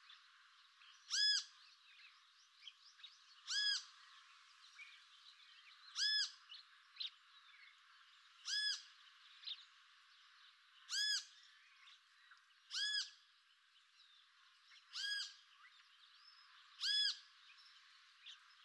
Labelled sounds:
Great Kiskadee (Pitangus sulphuratus)
- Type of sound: call